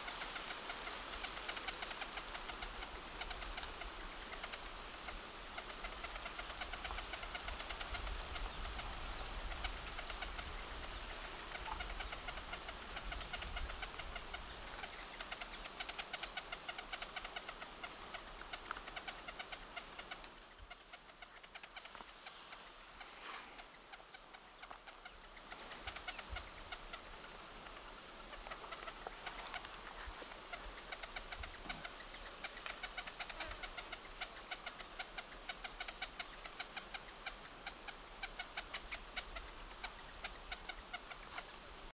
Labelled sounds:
Greater Honeyguide (Indicator indicator)
- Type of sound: call